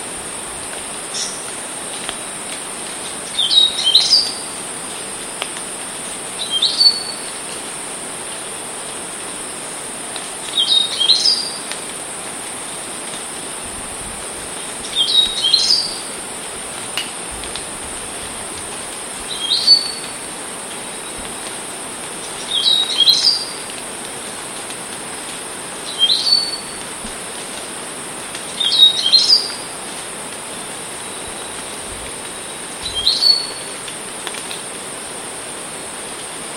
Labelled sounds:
Mountain Tailorbird (Phyllergates cucullatus)